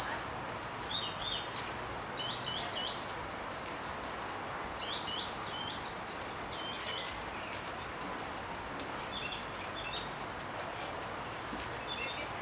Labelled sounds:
Blyth's Reed Warbler (Acrocephalus dumetorum)
- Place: Stockholm, Stockholm Municipality, Stockholms län, Sweden
- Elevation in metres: 30
- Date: 2021-06-02 18:34
- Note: In dense vegetation but in very urban area in the middle of Stockholm! Singing from low position in bushes and not revealing itself